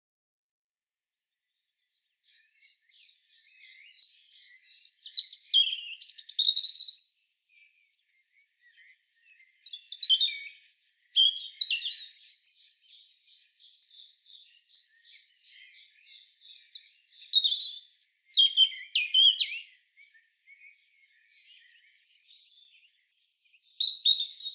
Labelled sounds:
European Robin (Erithacus rubecula)
- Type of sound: song
- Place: Oefter Wald, Essen, Nordrhein-Westfalen, Germany
- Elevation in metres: 110
- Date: 2017-04-02 15:52